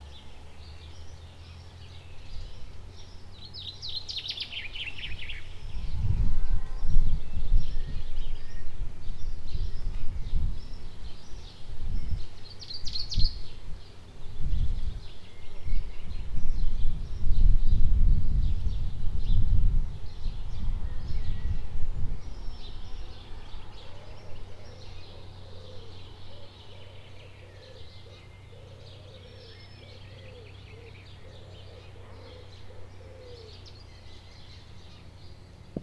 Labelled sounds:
Common Chaffinch (Fringilla coelebs)
- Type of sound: call, song
- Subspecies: moreletti
- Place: Mata do Estado, Portugal
- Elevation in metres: 300
- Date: 2023-05-11 16:51